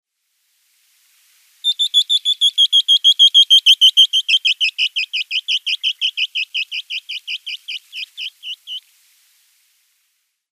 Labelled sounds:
Creamy-rumped Miner (Geositta isabellina)
- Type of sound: song
- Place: Farallones, Region Metropolitana, Chile
- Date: 1999-11-05